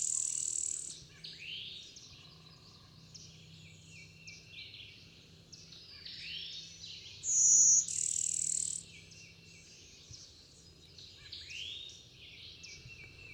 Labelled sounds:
White-eyed Vireo (Vireo griseus)
- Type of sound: song